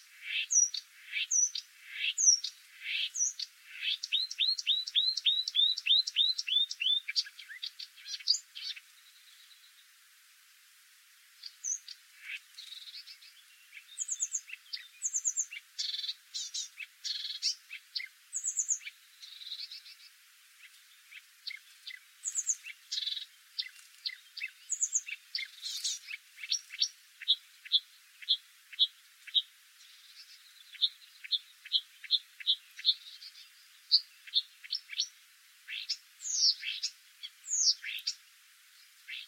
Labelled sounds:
Marsh Warbler (Acrocephalus palustris)
- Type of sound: song